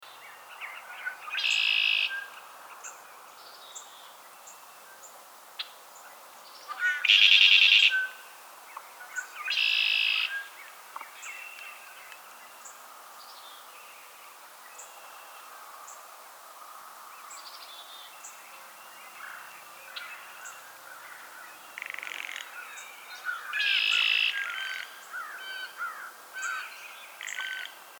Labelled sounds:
Red-winged Blackbird (Agelaius phoeniceus)
- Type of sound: song
- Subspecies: phoeniceus
- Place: Cobb Lake area, Norvell Township, Jackson County, Michigan, United States
- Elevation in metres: 300
- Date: 2017-02-27 09:19